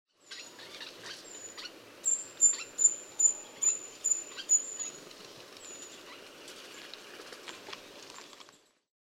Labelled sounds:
Speckled Piculet (Picumnus innominatus)
- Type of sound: song
- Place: Baijnath, Uttarakhand, India
- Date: 2019-04-15 17:00